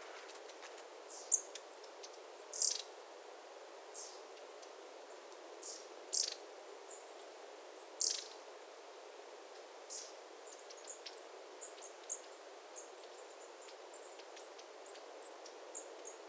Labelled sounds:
Long-tailed Tit (Aegithalos caudatus)
- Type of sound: call